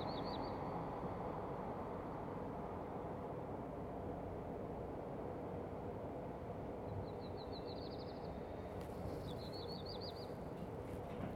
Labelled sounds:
Black Redstart (Phoenicurus ochruros)
- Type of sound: song